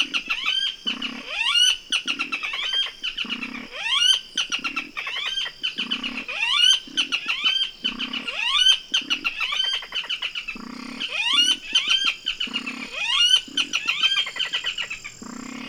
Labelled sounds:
Blackish Rail (Pardirallus nigricans)
- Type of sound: canto